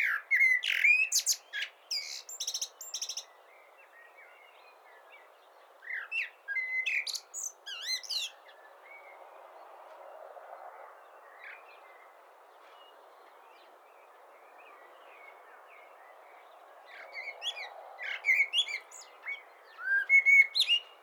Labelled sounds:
Common Blackbird (Turdus merula)
- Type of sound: song